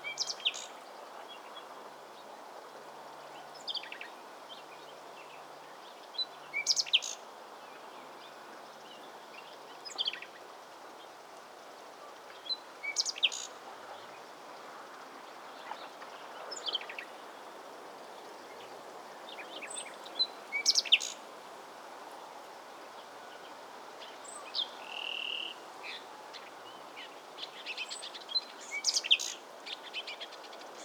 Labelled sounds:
Common Nightingale (Luscinia megarhynchos)
- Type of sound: song